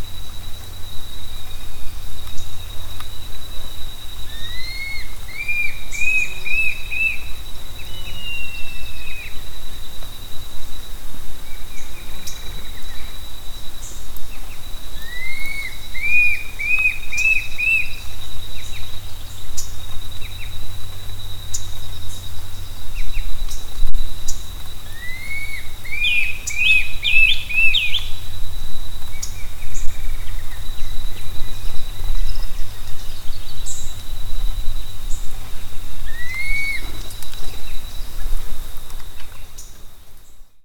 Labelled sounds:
Tufted Antshrike (Mackenziaena severa)